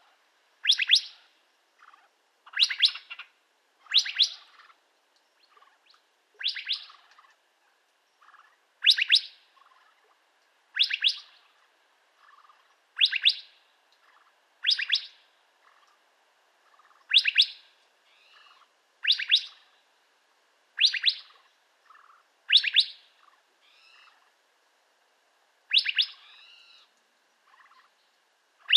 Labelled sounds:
Curve-billed Thrasher (Toxostoma curvirostre)
- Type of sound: dawn calling